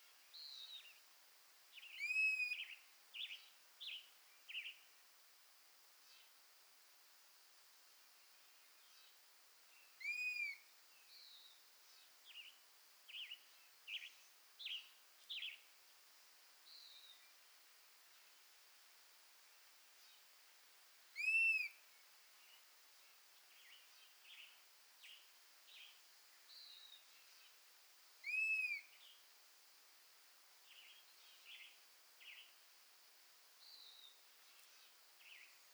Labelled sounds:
Dusky-capped Flycatcher (Myiarchus tuberculifer)
- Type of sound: call